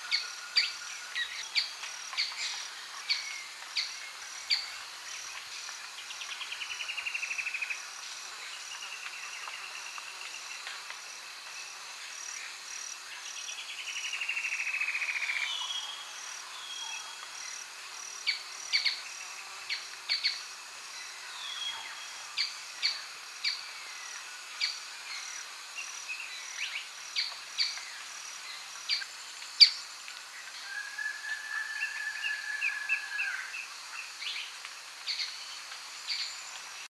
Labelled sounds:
White-flanked Antwren (Myrmotherula axillaris)